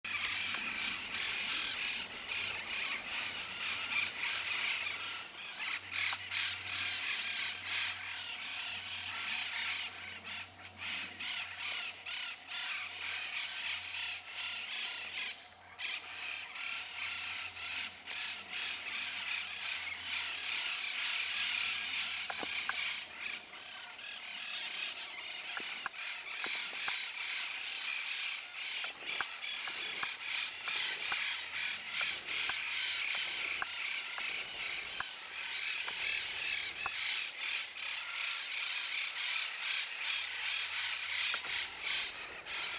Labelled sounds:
Yellow-eared Parrot (Ognorhynchus icterotis)
- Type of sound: song
- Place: Murillo, Tolima, Colombia
- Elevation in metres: 3000
- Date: 2013-11-09 11:00
- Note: Grupo de alrededor 30 individuos